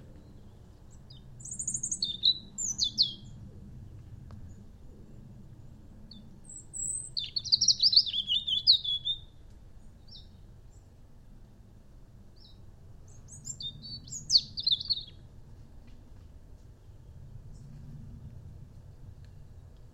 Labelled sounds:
European Robin (Erithacus rubecula)
- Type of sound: song